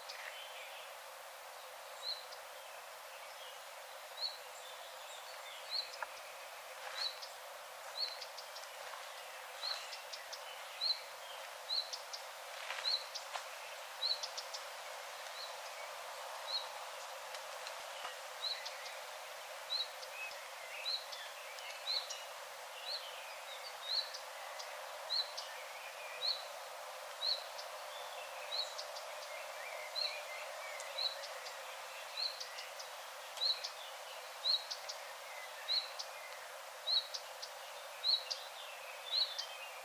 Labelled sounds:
Common Redstart (Phoenicurus phoenicurus)
- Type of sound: call